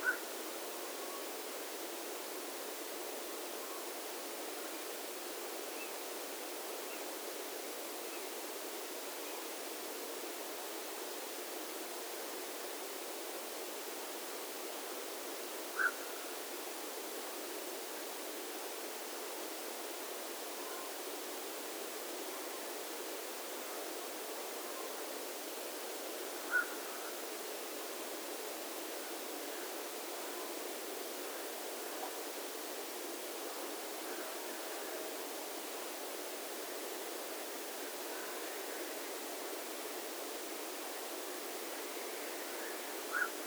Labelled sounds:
Black-crowned Night Heron (Nycticorax nycticorax)